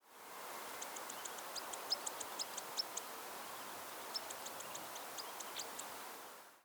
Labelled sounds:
Zitting Cisticola (Cisticola juncidis)
- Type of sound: alarm call
- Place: Gemeinde Koblach (near Koblach), Feldkirch District, Vorarlberg, Austria
- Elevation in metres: 420
- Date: 2022-08-27 09:30